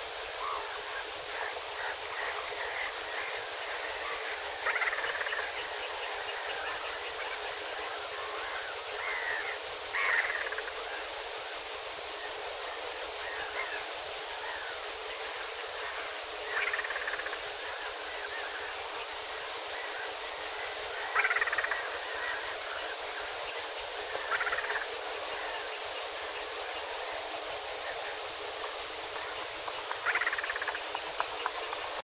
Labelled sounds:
Little Crake (Zapornia parva)
- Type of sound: song